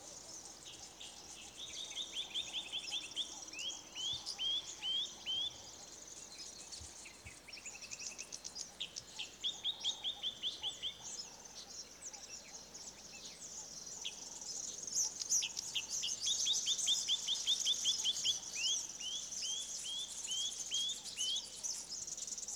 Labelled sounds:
Red-faced Cisticola (Cisticola erythrops)
- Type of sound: song
- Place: Mukuvisi Woodland, Harare, Zimbabwe
- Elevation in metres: 1500
- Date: 1996-01-01 07:00